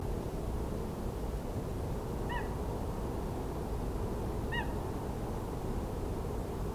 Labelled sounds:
Eurasian Coot (Fulica atra)
- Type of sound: flight call
- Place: Amsterdam, Amsterdam, Noord-Holland, Netherlands
- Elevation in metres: 10
- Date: 2016-03-11 01:00
- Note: 1 o'clock at night